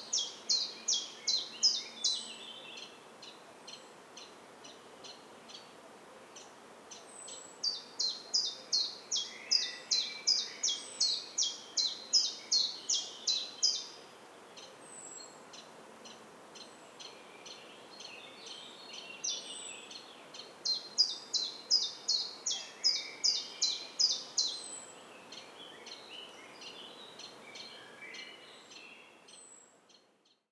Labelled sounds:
Common Chiffchaff (Phylloscopus collybita)
- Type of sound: song